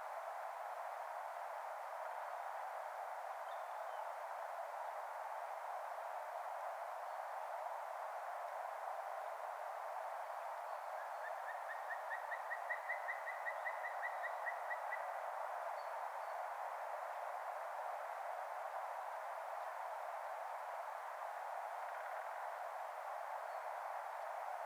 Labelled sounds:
Black Woodpecker (Dryocopus martius)
- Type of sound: song